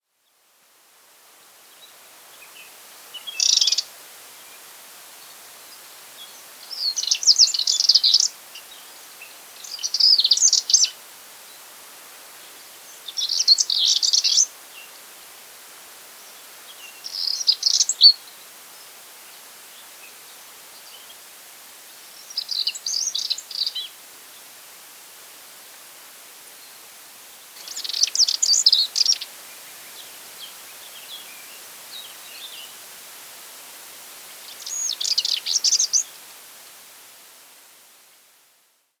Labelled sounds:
Moltoni's Warbler (Curruca subalpina)
- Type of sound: call, song
- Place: Loro Ciuffenna, Provincia di Arezzo, Toscana, Italy
- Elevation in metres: 700
- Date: 2018-04-30 11:00